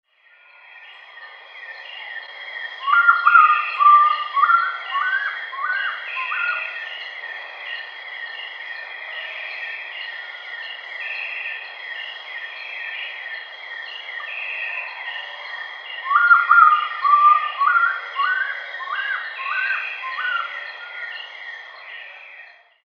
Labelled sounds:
Oriental Bay Owl (Phodilus badius)
- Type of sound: call
- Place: Bala, Thailand
- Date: 2003-07-23